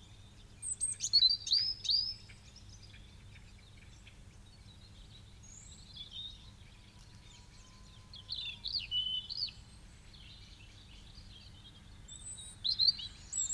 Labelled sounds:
European Robin (Erithacus rubecula)